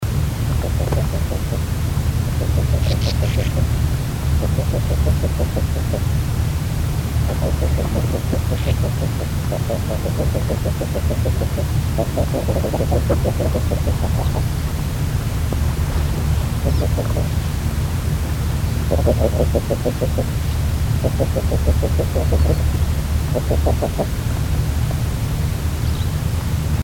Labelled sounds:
Common Eider (Somateria mollissima)
- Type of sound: call, contact? call
- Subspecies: mollissima
- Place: Fynshoved, Denmark
- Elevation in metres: 5
- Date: 2020-06-02 17:50